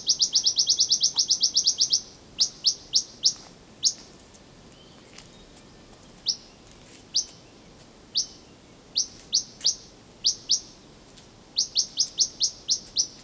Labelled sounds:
Chinese Leaf Warbler (Phylloscopus yunnanensis)
- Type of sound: song